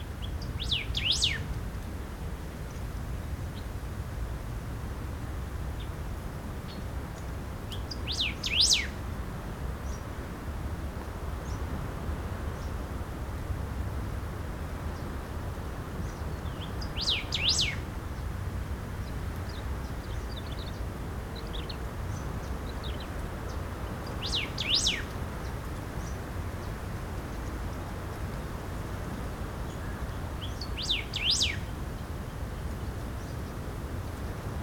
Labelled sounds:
Golden-billed Saltator (Saltator aurantiirostris)
- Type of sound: song